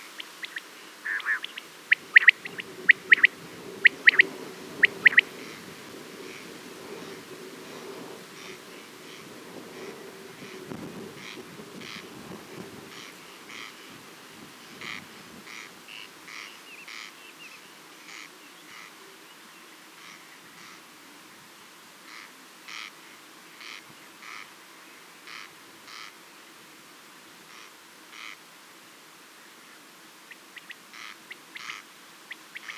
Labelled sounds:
Common Quail (Coturnix coturnix)
- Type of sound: song